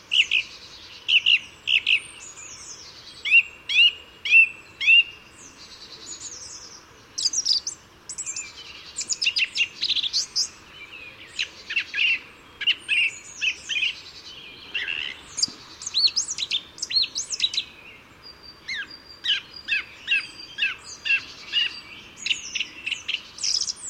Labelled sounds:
Song Thrush (Turdus philomelos)
- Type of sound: song